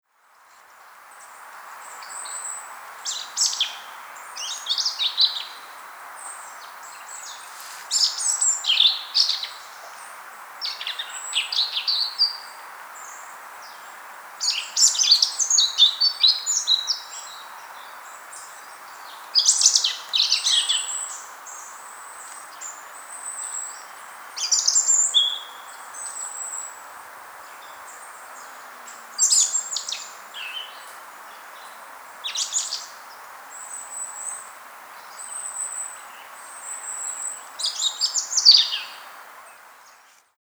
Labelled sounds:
European Robin (Erithacus rubecula)
- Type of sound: song
- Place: Naturpark Stromberg-Heuchelberg, Baden-Württemberg, Germany
- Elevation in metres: 240
- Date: 2014-11-12